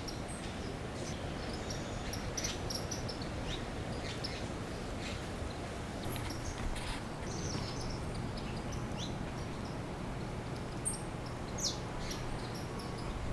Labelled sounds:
Sick's Swift (Chaetura meridionalis)
- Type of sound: flight call